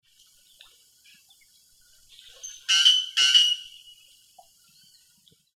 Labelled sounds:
Mexican Cacique (Cassiculus melanicterus)
- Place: Atoyac de Álvarez, Guerrero, Mexico
- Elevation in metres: 40
- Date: 2020-07-30 19:00